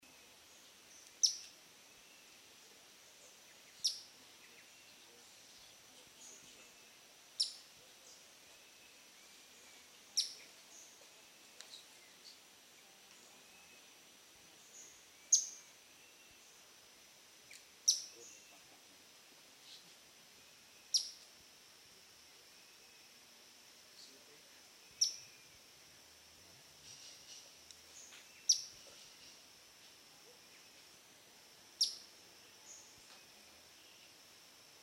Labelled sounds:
Yellow-olive Flatbill (Tolmomyias sulphurescens)
- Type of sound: call
- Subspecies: flavoolivaceus
- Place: El Valle de Anton, Cocle, Panama
- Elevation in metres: 650
- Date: 2010-12-29 17:12
- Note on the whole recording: Dense, medium-stature, secondary woodland with abundant vines